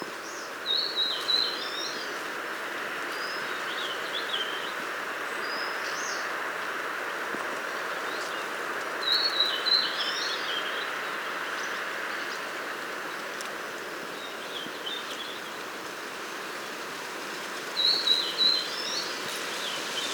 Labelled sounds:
Grey-cheeked Fulvetta (Alcippe morrisonia)
- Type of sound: song
- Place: Guanwu, Taiwan
- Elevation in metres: 2400
- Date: 2020-06-11 07:00